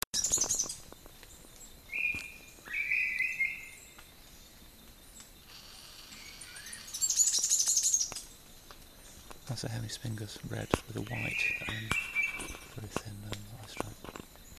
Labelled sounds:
Black-eared Hemispingus (Sphenopsis melanotis)
- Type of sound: call
- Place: Urpuma, Sandillani, PNN Cotapata, La Paz, Bolivia
- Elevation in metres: 1950